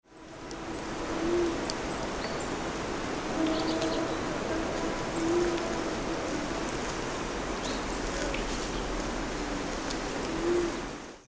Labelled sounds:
White-throated Quail-Dove (Zentrygon frenata)
- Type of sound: call
- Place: Machu Picchu, Cuzco, Peru
- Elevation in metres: 2000
- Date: 2011-11-06 6:00
- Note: Can only be heard with headphones. A Columbidae (Leptotila?), this file has three notes